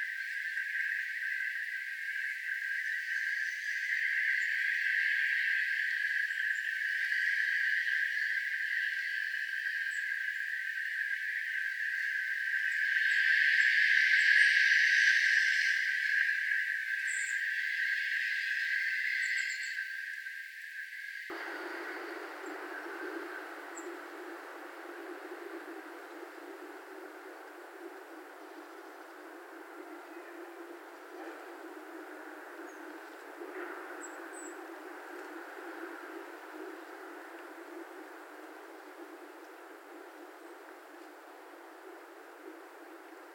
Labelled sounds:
Common Blackbird (Turdus merula)
- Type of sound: call